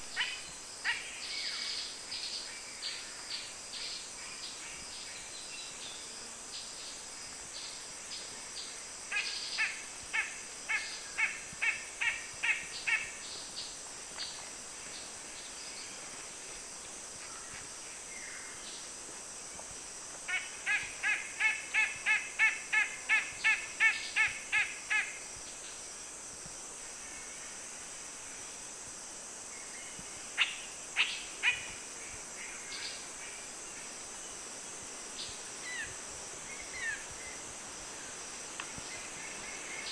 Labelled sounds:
White-throated Bulbul (Alophoixus flaveolus)
- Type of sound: call
- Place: KM90 Blind Area, Mae Wong NP, Thailand
- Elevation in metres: 1300
- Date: 2014-03-07 13:00
- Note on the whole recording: 3 shy birds in middle storey of tall forest, 1-2 km below Chong Yen